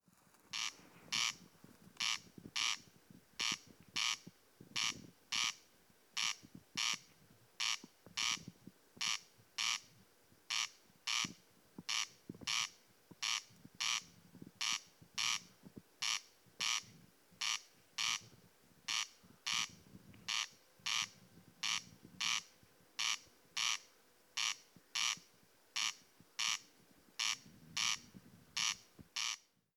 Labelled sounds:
Corn Crake (Crex crex)
- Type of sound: song
- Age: adult
- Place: Gmina Mogielnica, Grójec County, Masovian Voivodeship, Poland
- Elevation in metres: 120
- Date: 2020-06-15 22:30
- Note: Large wet meadows complex